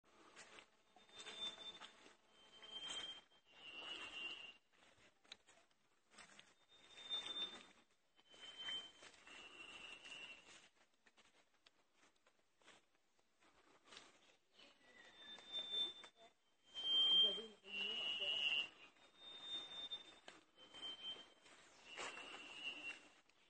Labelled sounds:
Rufous-throated Solitaire (Myadestes genibarbis)
- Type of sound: song
- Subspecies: genibarbis
- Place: Fort-de-France, Martinique, France
- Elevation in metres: 70
- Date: 2016-02-22 10:38
- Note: Edited version of XC304641. Tropical forest canopy, rainy day, temperature 24°C approx. The bird was fallowing us for 15-20 minutes and singing non-stop